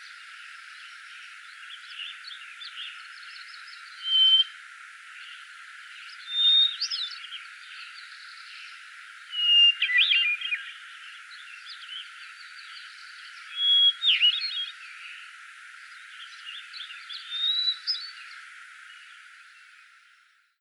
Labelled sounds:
Hermit Thrush (Catharus guttatus)
- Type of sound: song